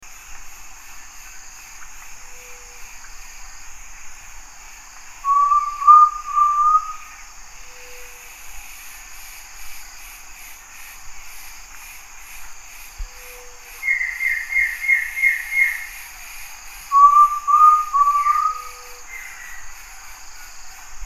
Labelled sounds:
Undulated Tinamou (Crypturellus undulatus)
- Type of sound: song
- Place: Machuhuasi Lake, Alto Madre de Dios, Peru
- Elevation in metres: 550
- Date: 2011-11-07 07:50